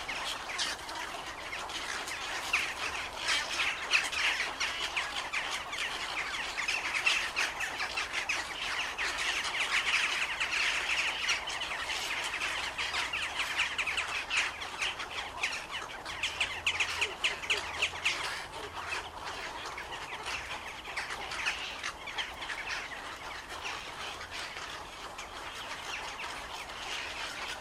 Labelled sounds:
Western Cattle Egret (Bubulcus ibis)
- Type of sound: call